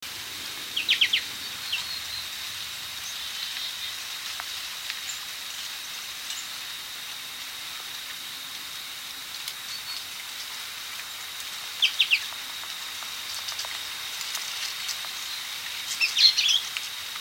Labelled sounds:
American Goldfinch (Spinus tristis)
- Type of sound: call, flight call
- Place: Smith Bybee Wetlands, North Portland, Multnomah County, Oregon, United States
- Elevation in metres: 0
- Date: 2019-08-31 15:31